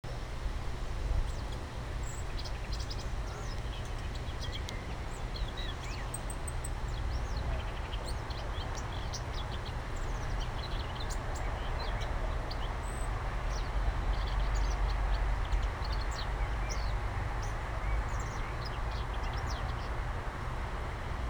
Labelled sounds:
Common Whitethroat (Curruca communis)
- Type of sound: song
- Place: Simferopol, Ukraine
- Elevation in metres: 260
- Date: 2018-06-07 10:30